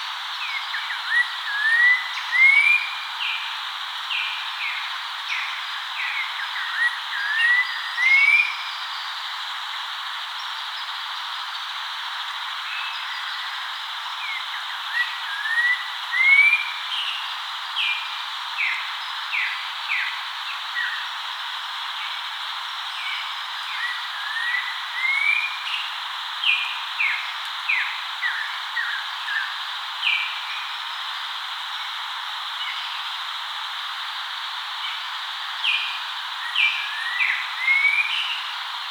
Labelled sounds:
Tanzanian Illadopsis (Illadopsis distans)